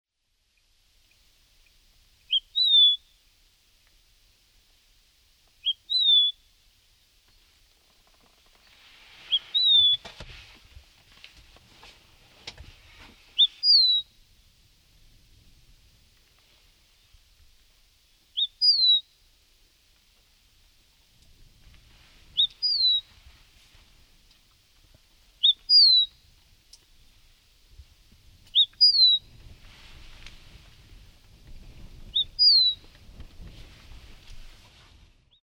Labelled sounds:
Rufous-naped Lark (Mirafra africana)
- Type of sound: song
- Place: Serengeti National Park (Seronera), Mara, Tanzania
- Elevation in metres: 1500
- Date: 2011-11-14 11:44